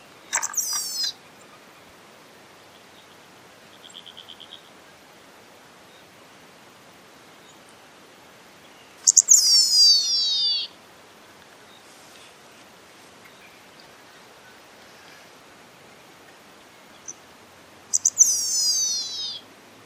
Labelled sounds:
Yellowish Pipit (Anthus lutescens)
- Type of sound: song
- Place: Santa Rita do Novo Destino, Goiás, Chácara Jayrson, Brazil
- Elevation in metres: 500
- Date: 2021-09-09 8:01